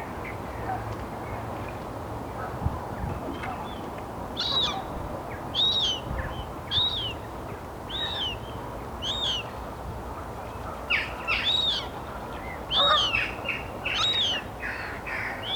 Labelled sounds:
Black-headed Gull (Chroicocephalus ridibundus)
- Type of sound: flight call
- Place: Coombe Country park, Coventry, Warwickshire, England, United Kingdom
- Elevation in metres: 80
- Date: 2020-10-15 16:24